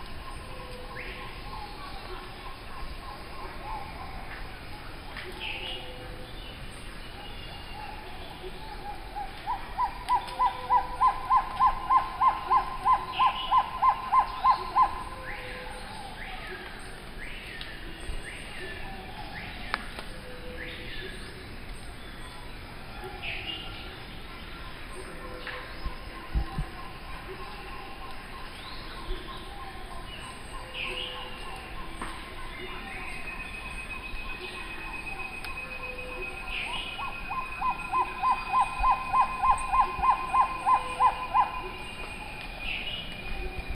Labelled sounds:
Black-tailed Trogon (Trogon melanurus)
- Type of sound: song